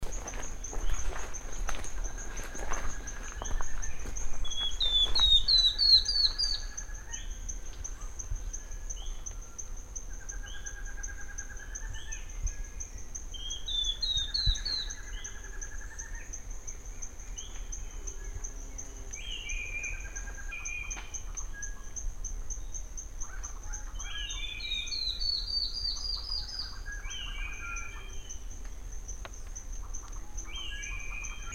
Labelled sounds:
Speckled Antshrike (Xenornis setifrons)
- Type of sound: song
- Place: Cerro Vistamares, Chagres NP, Panama
- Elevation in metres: 800
- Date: 2014-07-28 09:00